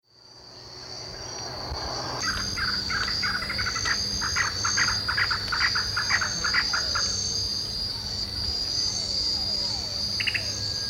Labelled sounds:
Bananal Antbird (Cercomacra ferdinandi)
- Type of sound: song
- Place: Casiara, Tocantins, Brazil
- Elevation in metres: 200